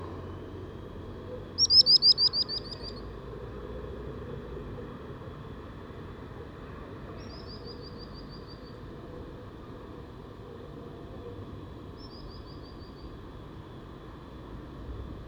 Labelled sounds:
Common Sandpiper (Actitis hypoleucos)
- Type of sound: nocturnal flight call
- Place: Leno, Provincia di Brescia, Lombardia, Italy
- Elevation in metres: 70
- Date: 2023-10-05 02:30